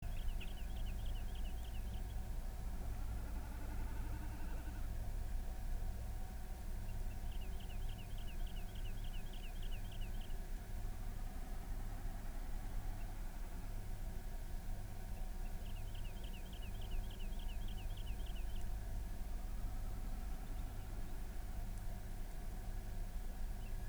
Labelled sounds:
Common Snipe (Gallinago gallinago)
- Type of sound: song
- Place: Purovsky District, Yamalo-Nenets Autonomous Okrug, Russian Federation
- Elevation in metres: 110
- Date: 2018-06-09 19:00
- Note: Sings its tail on the fly